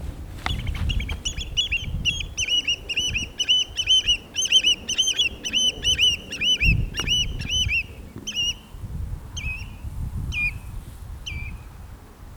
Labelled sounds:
Common Redshank (Tringa totanus)
- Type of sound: alarm call, call, flight call
- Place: Oye-Plage, Pas-de-Calais, Hauts-de-France, France
- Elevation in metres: 0
- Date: 2023-02-09 12:08